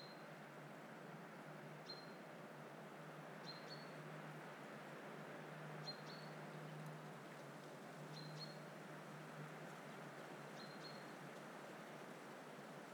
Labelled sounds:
Common Chaffinch (Fringilla coelebs)
- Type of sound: call